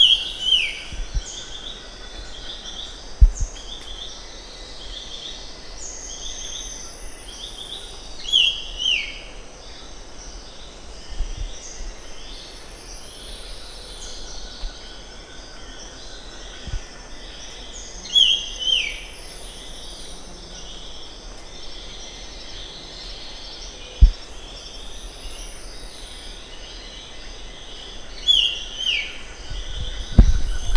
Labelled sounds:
Ringed Antpipit (Corythopis torquatus)
- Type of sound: song